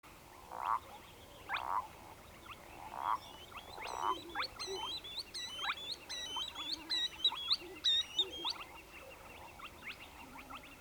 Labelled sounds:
Green Sandpiper (Tringa ochropus)
- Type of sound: song
- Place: Petropavlovo, Kilemarskiy Rayon, Respublika Mariy El, Russian Federation
- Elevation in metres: 80
- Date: 2019-05-04 04:30